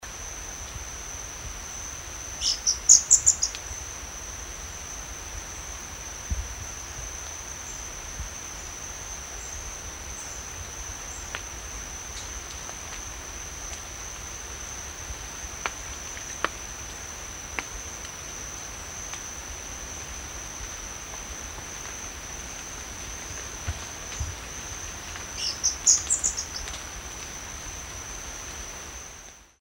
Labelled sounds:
Roraiman Flycatcher (Myiophobus roraimae)
- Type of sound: song
- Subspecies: rufipennis
- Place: Zamora-Chinchipe: above 'Cabañas Yankuam' 2 km S Las Orchideas, Nangaritza Valley, Ecuador
- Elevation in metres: 1600
- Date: 2008-02-11 13:30